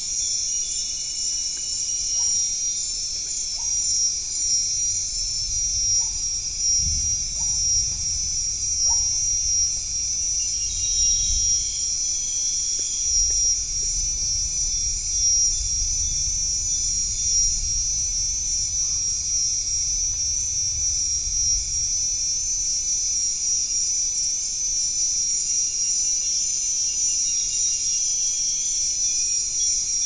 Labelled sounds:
Pauraque (Nyctidromus albicollis)
- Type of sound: song
- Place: Tupana, Brazil
- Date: 2009-04-14
- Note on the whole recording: track 1